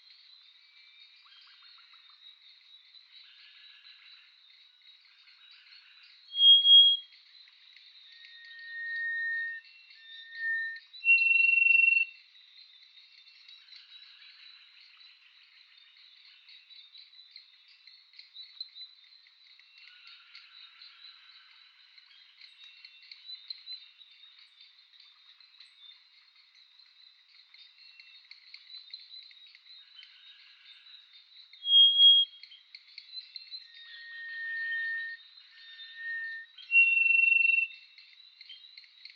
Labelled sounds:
Rufous-throated Solitaire (Myadestes genibarbis)
- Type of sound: song